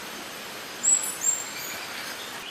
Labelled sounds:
Golden-spangled Piculet (Picumnus exilis)
- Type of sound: song
- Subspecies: pernambucensis
- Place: Pontal da Barra, Maceió, Alagoas, Brazil
- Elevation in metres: 0
- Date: 2022-01-08 8:33